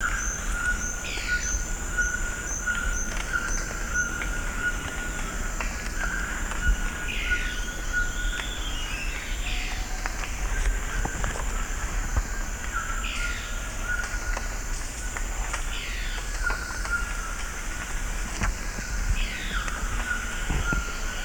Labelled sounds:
White-plumed Antbird (Pithys albifrons)
- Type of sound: call
- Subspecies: albifrons
- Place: La Barquilla de Fresa Lodge, Las Claritas, Bolivar, Venezuela
- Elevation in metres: 150
- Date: 1994-07-12